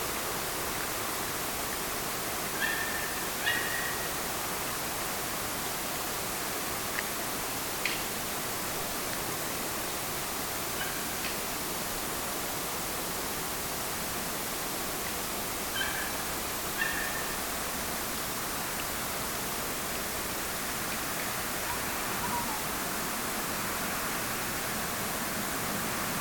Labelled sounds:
Tawny Owl (Strix aluco)
- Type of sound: call